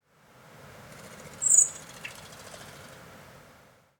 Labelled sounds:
Common Blackbird (Turdus merula)
- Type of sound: flight call
- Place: Cordes-sur-Ciel, Tarn, Occitanie, France
- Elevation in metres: 280
- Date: 2022-01-18 17:50